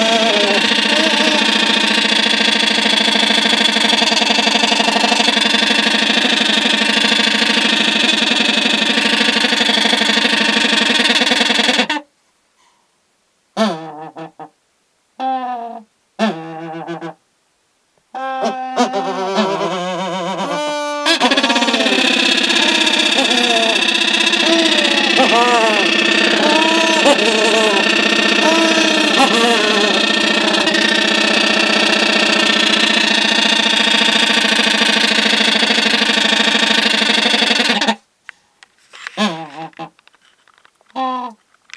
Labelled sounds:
Grey Petrel (Procellaria cinerea)
- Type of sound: call